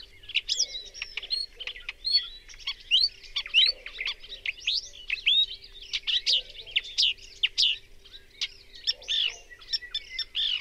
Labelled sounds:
Marsh Warbler (Acrocephalus palustris)
- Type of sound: song